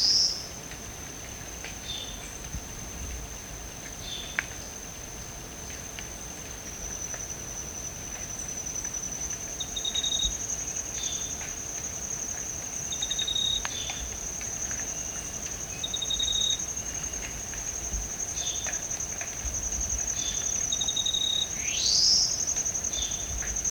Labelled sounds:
White-crowned Manakin (Pseudopipra pipra)
- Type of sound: song